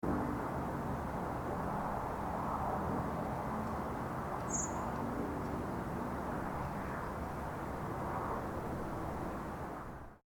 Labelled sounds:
Common Blackbird (Turdus merula)
- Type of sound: nocturnal flight call
- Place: Pihlajamäki, Helsinki, Uusimaa, Finland
- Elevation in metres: 40
- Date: 2020-11-07 02:41